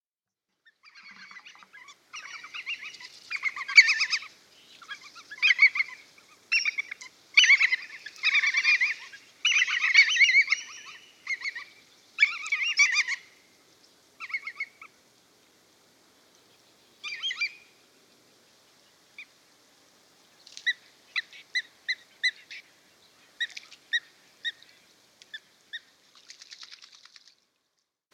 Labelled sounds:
Willet (Tringa semipalmata)
- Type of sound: call
- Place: Skidaway Island, Chatham County, GA USA, United States
- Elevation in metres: 3
- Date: 2021-11-11 16:00